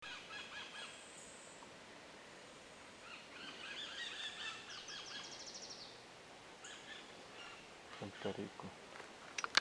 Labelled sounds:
Red-throated Parakeet (Psittacara rubritorquis)
- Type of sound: song
- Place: Carretera del Sanaa, Sector Plantelón, Departamento de Francisco Morazán, Honduras
- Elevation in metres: 1700
- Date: 2017-05-07 10:00